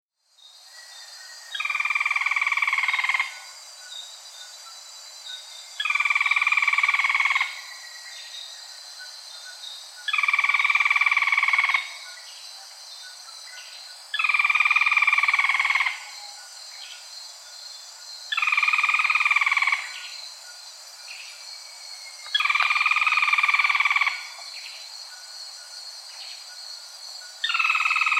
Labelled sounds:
Olive-backed Foliage-gleaner (Automolus infuscatus)
- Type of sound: song
- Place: ACTS Explornapo, Loreto, Peru
- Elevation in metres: 120
- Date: 2010-07-23 18:00